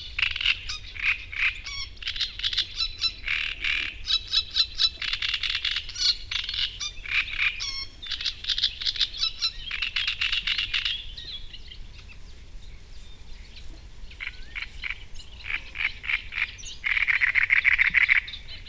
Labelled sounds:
Great Reed Warbler (Acrocephalus arundinaceus)
- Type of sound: song